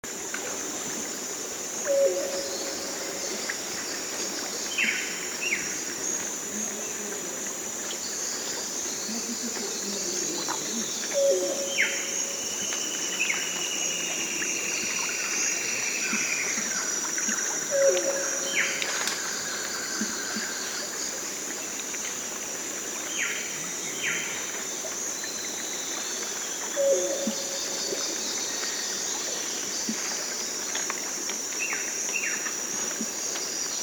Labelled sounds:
Zigzag Heron (Zebrilus undulatus)
- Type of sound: song
- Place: Cristalino Jungle Lodge, MT, Brazil
- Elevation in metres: 260
- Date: 2003-04-06 06:46
- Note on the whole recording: in flooded vegetation on opposite bank of river